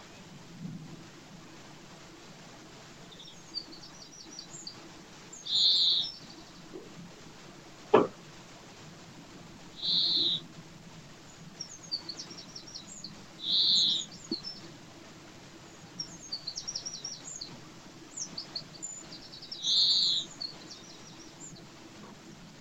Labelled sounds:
European Greenfinch (Chloris chloris)
- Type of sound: song